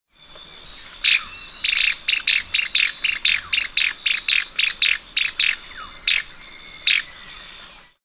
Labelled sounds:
Golden-winged Tody-Flycatcher (Poecilotriccus calopterus)
- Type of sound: call
- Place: El Para, east of Archidona, Napo, Ecuador
- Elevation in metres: 750
- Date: 2011-01-14 7:30